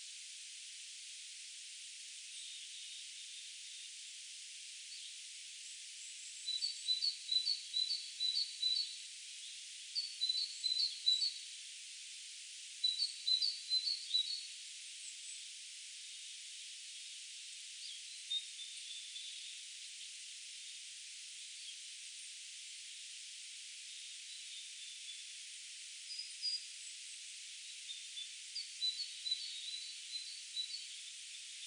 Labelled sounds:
Great Tit (Parus major)
- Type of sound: song